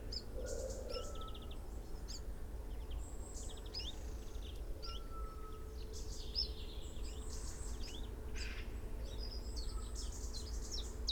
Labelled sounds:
Common Chiffchaff (Phylloscopus collybita)